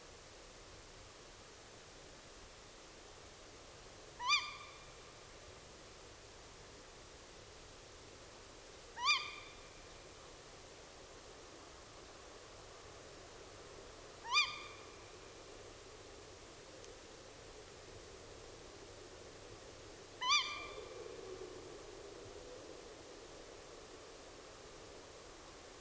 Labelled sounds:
Tawny Owl (Strix aluco)
- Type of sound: duet